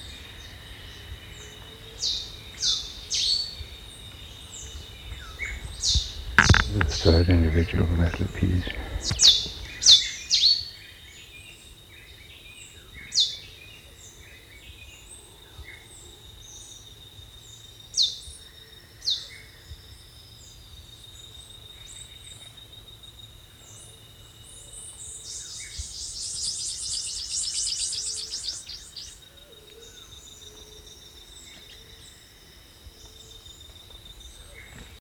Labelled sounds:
Santa Marta Brushfinch (Atlapetes melanocephalus)